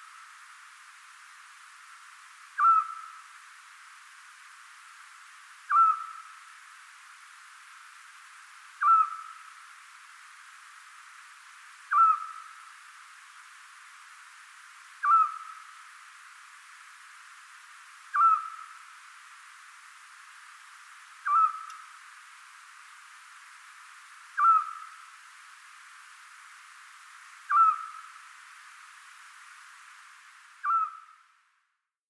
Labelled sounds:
Eurasian Scops Owl (Otus scops)
- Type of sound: song